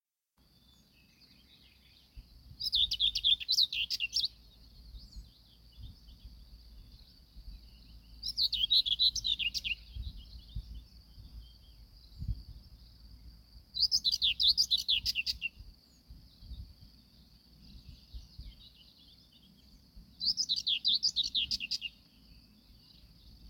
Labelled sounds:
Common Whitethroat (Curruca communis)
- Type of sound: song
- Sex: male
- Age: adult
- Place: Souto (near Soito), Sabugal, Guarda, Portugal
- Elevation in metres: 900
- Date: 2022-05-10 09:00